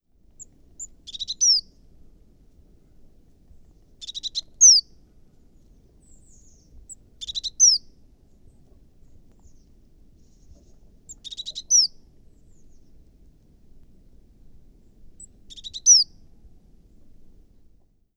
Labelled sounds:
European Crested Tit (Lophophanes cristatus)
- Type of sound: call
- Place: Kont, Umeå Municipality, Västerbottens län, Sweden
- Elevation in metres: 10
- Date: 2019-02-06 09:00